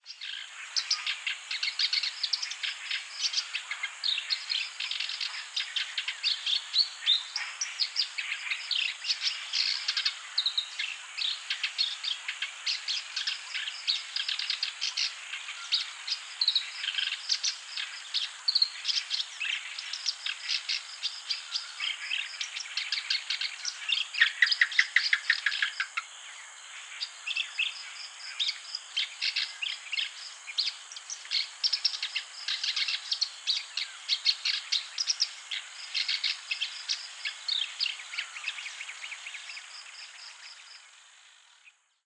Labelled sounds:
Black-browed Reed Warbler (Acrocephalus bistrigiceps)
- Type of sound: song
- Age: adult
- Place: Singapore Kranji Marshes, Singapore
- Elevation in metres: 0
- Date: 2021-04-19 08:30